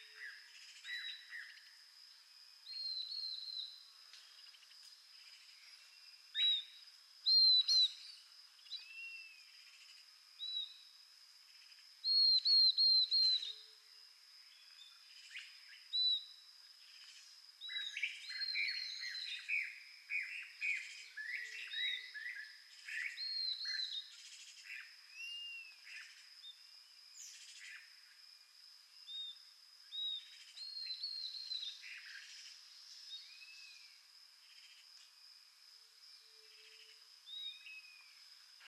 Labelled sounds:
Northern Beardless Tyrannulet (Camptostoma imberbe)
- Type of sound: dawn song